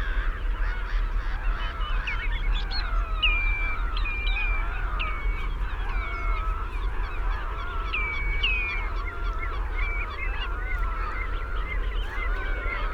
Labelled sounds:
Black-headed Gull (Chroicocephalus ridibundus)
- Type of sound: call